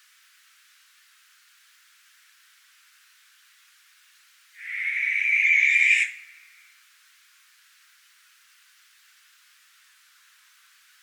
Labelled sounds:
Western Barn Owl (Tyto alba)
- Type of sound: call
- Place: Tombeek Kerkstraat (near Overijse), Vlaams-Brabant, Vlaanderen, Belgium
- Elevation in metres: 50
- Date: 2021-02-24 03:30